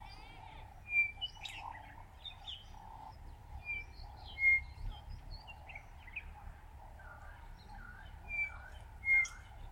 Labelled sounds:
Chinspot Batis (Batis molitor)
- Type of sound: song
- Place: Manyoni, Singida, Tanzania
- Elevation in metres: 1400
- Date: 2014-07-07 07:35